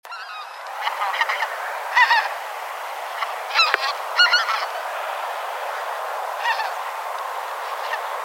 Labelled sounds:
Greater White-fronted Goose (Anser albifrons)
- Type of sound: call
- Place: Philomath Sewage Ponds, Philomath, Benton County, Oregon, United States
- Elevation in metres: 80
- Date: 2020-10-09 15:30